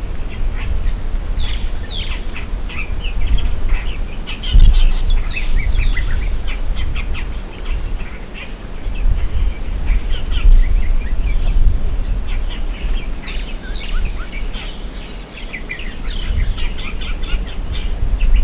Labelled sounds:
Cook Reed Warbler (Acrocephalus kerearako)
- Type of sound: song